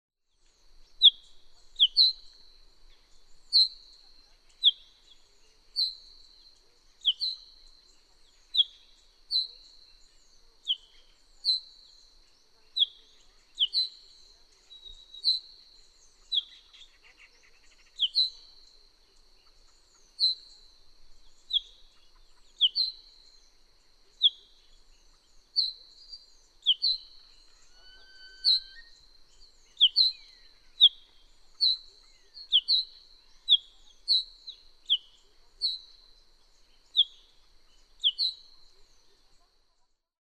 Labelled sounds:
Elegant Euphonia (Chlorophonia elegantissima)
- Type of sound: call
- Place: Finca Rubel Chaim, Alta Verapaz, Guatemala
- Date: 2024-02-18 07:00